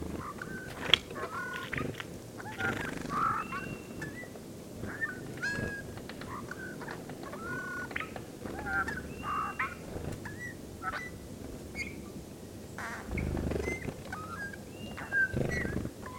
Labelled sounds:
Eurasian Bullfinch (Pyrrhula pyrrhula)
- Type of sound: song
- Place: Jokkmokk Municipality, Norrbottens län, Sweden
- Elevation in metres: 260
- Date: 2020-03-04 14:00